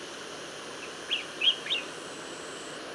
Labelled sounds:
Collared Finchbill (Spizixos semitorques)
- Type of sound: song
- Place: Nanheng, Taiwan
- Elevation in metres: 1500
- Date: 2020-06-16 07:30